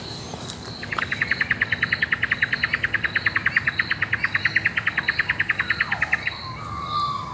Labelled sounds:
Lewin's Honeyeater (Meliphaga lewinii)
- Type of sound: song
- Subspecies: lewinii
- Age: adult
- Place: Aspley, Brisbane City, Queensland, Australia
- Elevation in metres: 30
- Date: 2021-03-14 06:13